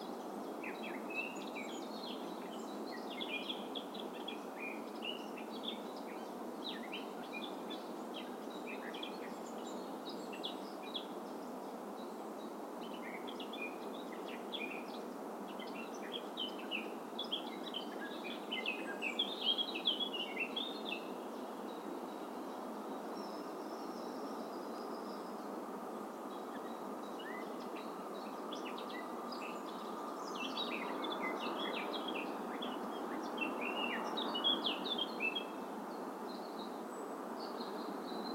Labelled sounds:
Eurasian Blackcap (Sylvia atricapilla)
- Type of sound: song